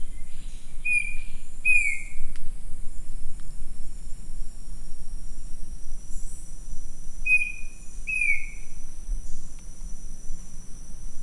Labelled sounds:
Chestnut-backed Antbird (Poliocrania exsul)
- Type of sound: alarm call, song
- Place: Rio Caña, Ngäbe-Buglé, Panama
- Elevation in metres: 0
- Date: 2018-09-29 09:29
- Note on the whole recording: Some Chestnut-backed Antbirds were singing until some others evidently spotted something worth scolding about, starting at 0:15. They and some Tawny-crested Tanagers (starting at 1:36) scolded something (maybe a snake) very low or at ground level, hidden to me by vegetation. I recorded this immediately before XC437360